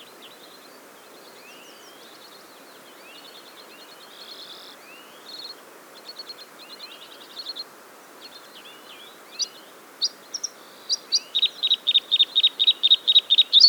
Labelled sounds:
Bluethroat (Luscinia svecica)
- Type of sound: song